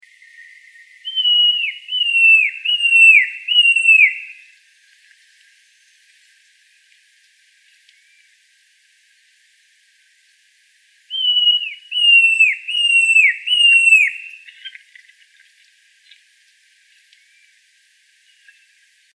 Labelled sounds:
Chinese Babax (Pterorhinus lanceolatus)
- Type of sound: song
- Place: Shen Nongjia NR, China
- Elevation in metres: 2000
- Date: 2021-09-12 09:39